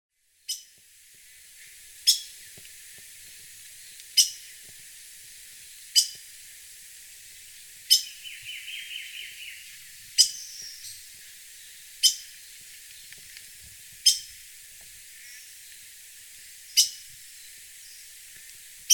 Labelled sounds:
Blue-black Grosbeak (Cyanoloxia cyanoides)
- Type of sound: call
- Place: Pipeline Road, Panama
- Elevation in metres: 70
- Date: 2013-08-09